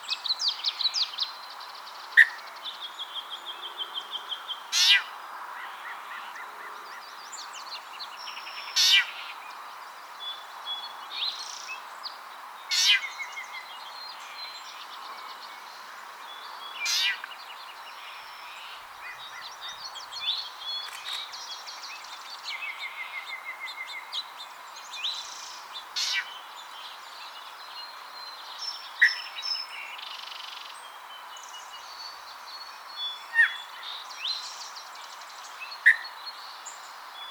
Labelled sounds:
Yellow-breasted Chat (Icteria virens)
- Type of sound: call